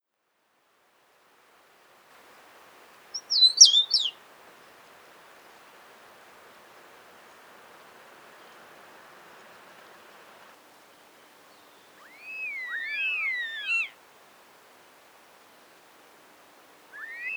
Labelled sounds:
Common Starling (Sturnus vulgaris)
- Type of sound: song
- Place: Ulvi, Mustvee Rural Municipality, Ida-Viru maakond, Estonia
- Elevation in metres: 60
- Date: 2021-04-30 06:00